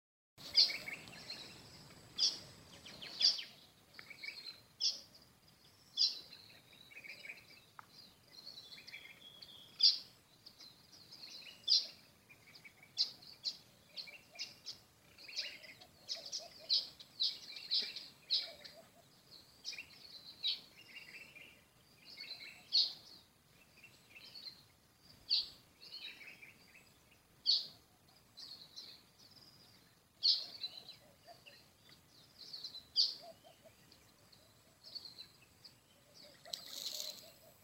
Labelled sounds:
Rüppell's Weaver (Ploceus galbula)
- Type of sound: call
- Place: Dhofar Governorate, Oman
- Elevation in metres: 110
- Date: 2015-09-23 08:00
- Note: Calls from a male that was inspecting a freshly built nest